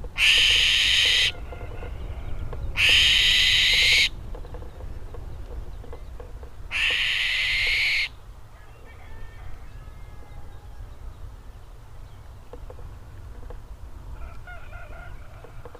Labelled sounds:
Black-winged Kite (Elanus caeruleus)